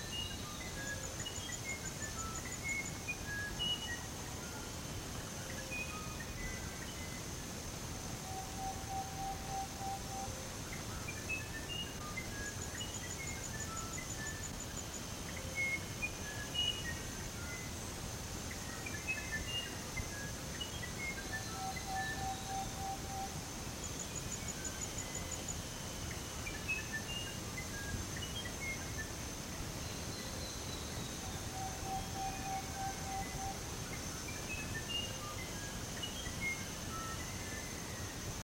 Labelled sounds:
Musician Wren (Cyphorhinus arada)
- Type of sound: song